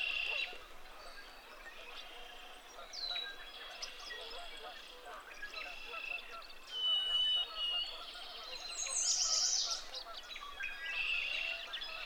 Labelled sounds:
Harris's Sparrow (Zonotrichia querula)